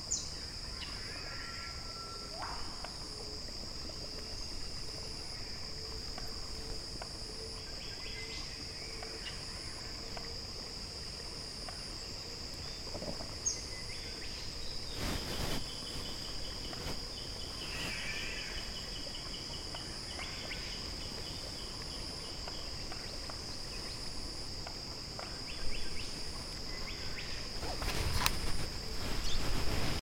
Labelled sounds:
Spotted Catbird (Ailuroedus maculosus)
- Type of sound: call